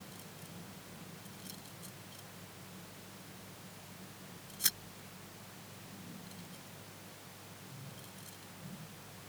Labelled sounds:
Pink-palped Toothed Grasshopper (Stenobothrus bolivarii)
- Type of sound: calling song
- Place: (Extremadura - Cáceres); Puerto de Honduras, 2016-06-26 loc 3, Spain
- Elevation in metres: 1430
- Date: 2016-06-27 11:42